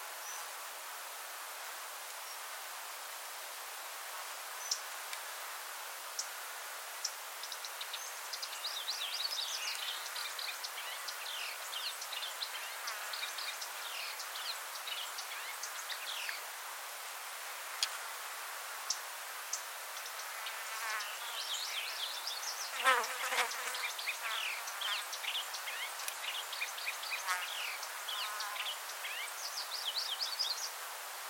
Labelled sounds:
MacGillivray's Warbler (Geothlypis tolmiei)
- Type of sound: song